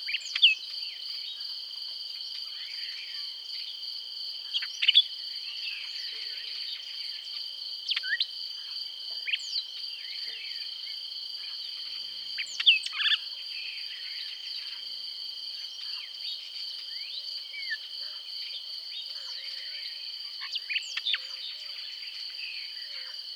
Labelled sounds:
Hooded Oriole (Icterus cucullatus)